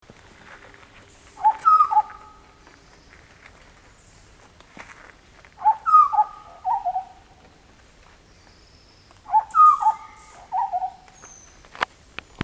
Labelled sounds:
Large Scimitar Babbler (Erythrogenys hypoleucos)
- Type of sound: call
- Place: Namsang Road, Joypur Reserve Forest, Dehing Patkai Wildlife Sanctuary, Assam, India
- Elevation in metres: 150
- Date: 2015-12-18 09:00
- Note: Two birds were frantically calling together, from the dense undergrowth. they changed positions in short flights